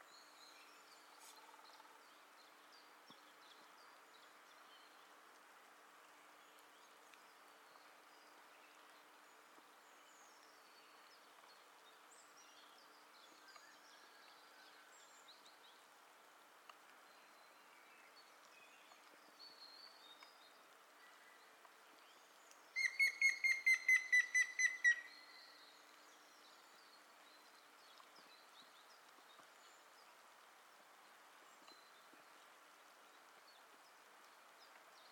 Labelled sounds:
Grey-headed Woodpecker (Picus canus)
- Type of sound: song